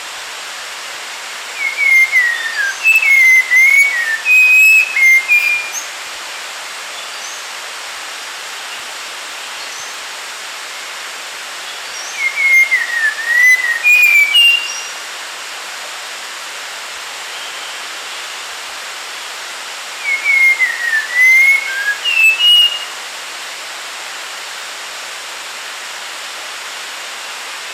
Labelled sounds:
Spot-winged Thrush (Geokichla spiloptera)
- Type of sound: song
- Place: Martin's Lodge area, Sri Lanka
- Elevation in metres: 440
- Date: 2007-03-08 09:00
- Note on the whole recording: One bird on fallen tree, at edge of evergreen forest gully. Next to tea plantation at Martin's Place